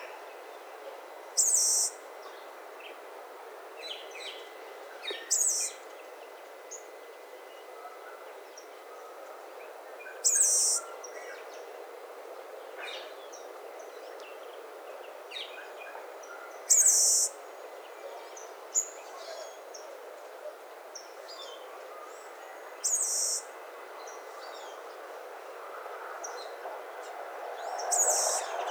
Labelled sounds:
Crimson-breasted Finch (Rhodospingus cruentus)
- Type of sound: song
- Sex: male
- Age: adult
- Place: Ayampe, Manabi, Ecuador
- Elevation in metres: 220
- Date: 2023-01-25 14:30